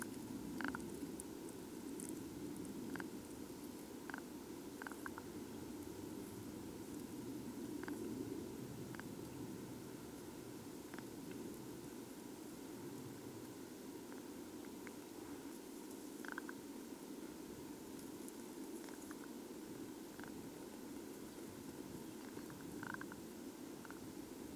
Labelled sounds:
Rock Ptarmigan (Lagopus muta)
- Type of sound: call
- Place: Arrondissement de Saint-Jean-de-Maurienne (near Val-Cenis), Savoie, Auvergne-Rhône-Alpes, France
- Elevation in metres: 2400
- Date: 2022-05-28 19:00